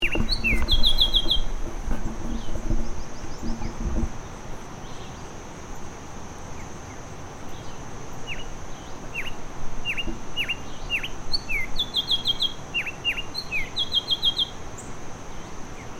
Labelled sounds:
Black-striped Sparrow (Arremonops conirostris)
- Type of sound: song
- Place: Sabanalarga, Antioquia, Colombia
- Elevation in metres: 750
- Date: 2017-06-17 10:30
- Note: One individual heard in forest edge in a terrain with pretty high slope. Recording distance was 10 meters